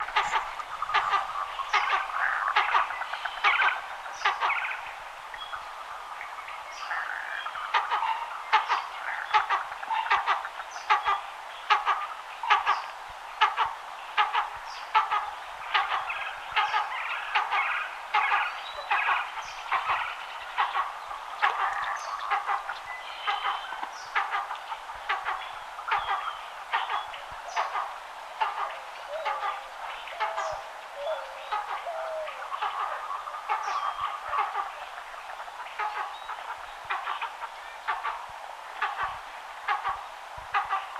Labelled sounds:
Northern Shoveler (Spatula clypeata)
- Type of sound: call
- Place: Patagonia Lake State Park, AZ, United States
- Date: 2007-02-17 06:55
- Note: ID certainty 95%. (Archiv. tape 500 side A track 255 seq. A)